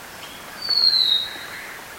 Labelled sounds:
Spot-throat (Modulatrix stictigula)
- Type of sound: call
- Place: Suni camp, Chita Forest, southern Udzungwa Scarp, Tanzania
- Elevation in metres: 1502
- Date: 2019-07-20 07:16